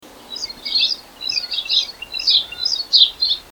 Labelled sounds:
Graceful Prinia (Prinia gracilis)
- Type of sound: subsong
- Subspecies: hufufae
- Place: Salwa, Al Udayd, Eastern Province, Saudi Arabia
- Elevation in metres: 10
- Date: 2021-07-09 08:00